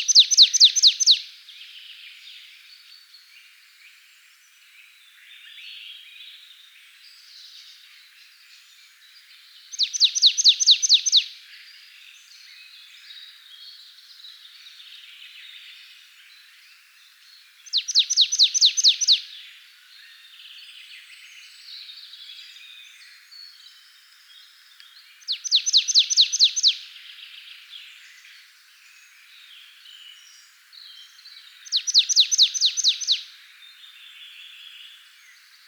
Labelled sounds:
Marsh Tit (Poecile palustris)
- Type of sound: song